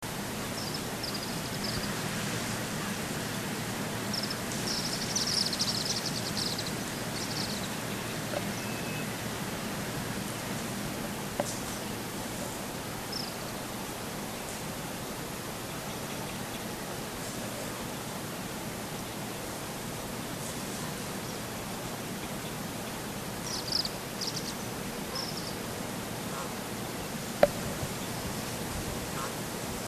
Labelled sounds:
Little Swift (Apus affinis)
- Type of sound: call, song
- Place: hrs South Sudan Yei Town, 160 Kms SW of Juba
- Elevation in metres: 840
- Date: 2012-03-12 07:30